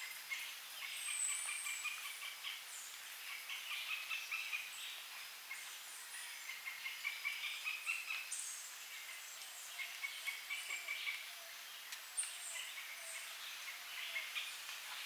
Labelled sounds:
White-chinned Thrush (Turdus aurantius)